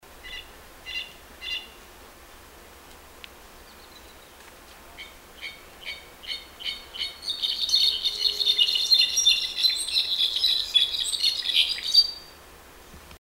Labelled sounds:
Brown-backed Solitaire (Myadestes occidentalis)
- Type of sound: song
- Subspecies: oberholseri
- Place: Finca El Pilar, San Cristobal El Bajo, Sacatepequez, Guatemala
- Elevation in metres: 1700
- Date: 2013-03-04 08:30
- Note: Second bird singing from the canopy of pine-oak woodland right above us